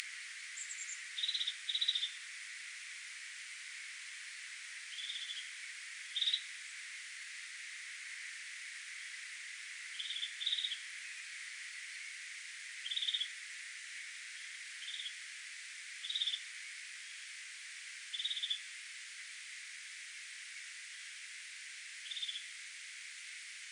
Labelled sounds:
European Crested Tit (Lophophanes cristatus)
- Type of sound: song
- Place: Siebentischwald, Augsburg, Bavarian Swabia, Bavaria(katta 1), Germany
- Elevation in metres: 500
- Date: 2016-02-09 17:00